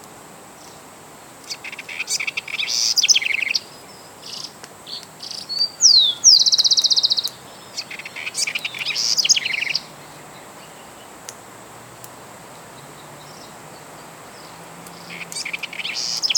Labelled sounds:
House Wren (Troglodytes aedon)
- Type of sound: song